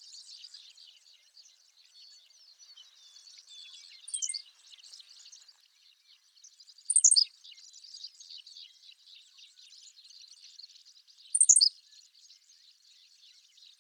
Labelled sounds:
Henslow's Sparrow (Centronyx henslowii)
- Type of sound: song